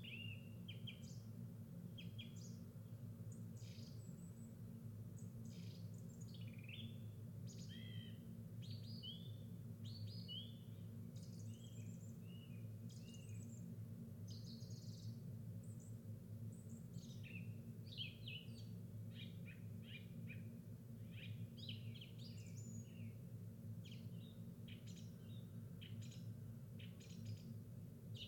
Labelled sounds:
Song Thrush (Turdus philomelos)